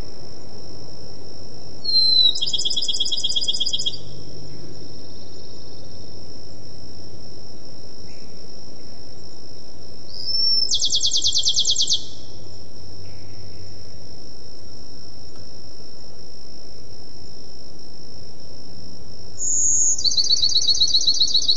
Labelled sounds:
Bachman's Sparrow (Peucaea aestivalis)
- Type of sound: song